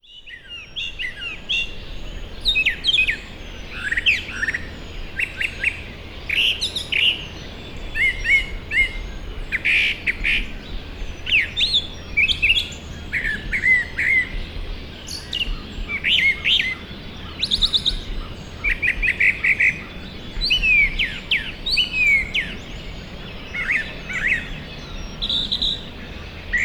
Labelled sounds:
Brown Thrasher (Toxostoma rufum)
- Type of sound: song
- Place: New Jersey (near West Cape May), Cape May County, New Jersey, United States
- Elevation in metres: 0
- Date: 2017-04-12 06:23
- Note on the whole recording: This is a single take recording of a Brown Thrasher perched ~10 meters from me in a tree. Trees are still leafless with new buds recently burst. The bird is an adult male